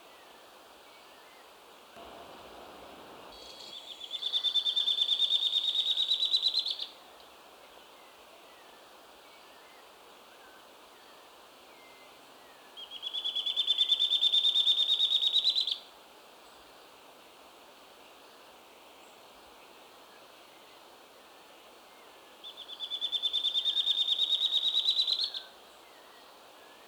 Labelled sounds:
Rufous Gnateater (Conopophaga lineata)
- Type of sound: song